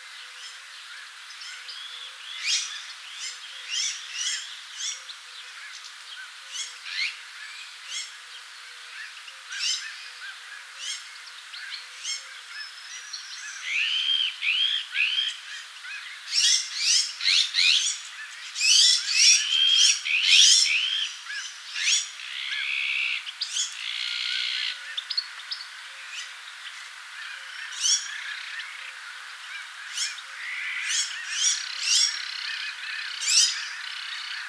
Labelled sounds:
Iberian Magpie (Cyanopica cooki)
- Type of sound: call